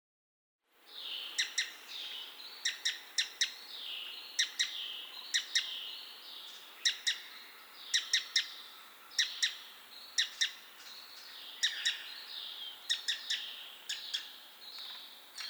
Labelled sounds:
Winter Wren (Troglodytes hiemalis)
- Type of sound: call
- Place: Congaree National Park (near Gadsden), Richland County, South Carolina, United States
- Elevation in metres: 50
- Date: 2014-11-10 07:04